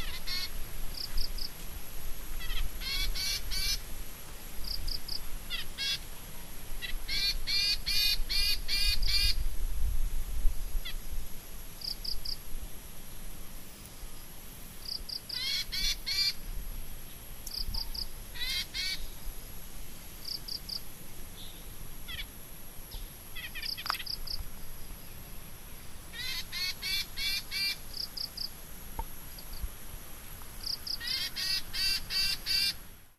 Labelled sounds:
Ashy-headed Babbler (Pellorneum cinereiceps)
- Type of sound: call